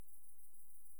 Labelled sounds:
Speckled Bush-cricket (Leptophyes punctatissima)
- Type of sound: calling song
- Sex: male
- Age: adult
- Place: Vaals, Vijlen, Groenenweg, Netherlands
- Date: 2017-09-01 22:00